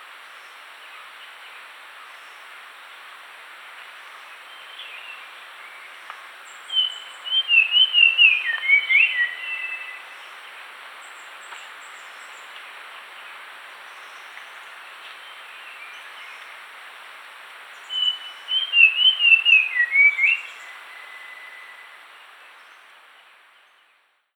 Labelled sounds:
Pale Blue Flycatcher (Cyornis unicolor)
- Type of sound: song